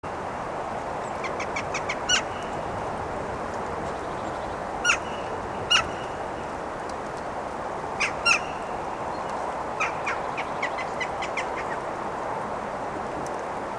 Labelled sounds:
Western Jackdaw (Coloeus monedula)
- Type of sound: flight call
- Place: Cheboksary, gorod Cheboksary, Chuvashia Republic, Russian Federation
- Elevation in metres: 150
- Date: 2015-01-15 11:30